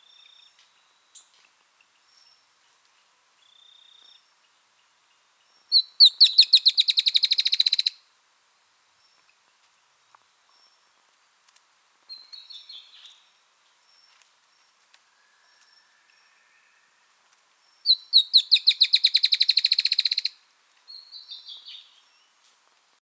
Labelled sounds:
Dusky-tailed Antbird (Drymophila malura)
- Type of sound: song